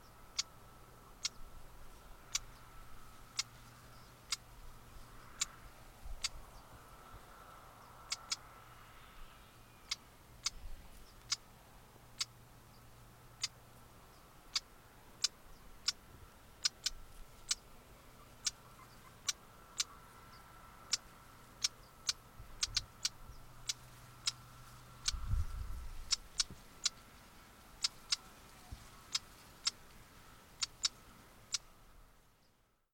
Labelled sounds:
Sedge Warbler (Acrocephalus schoenobaenus)
- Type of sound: call